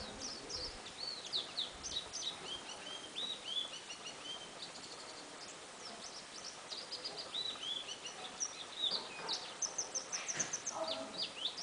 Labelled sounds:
Swinhoe's White-eye (Zosterops simplex)
- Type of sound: song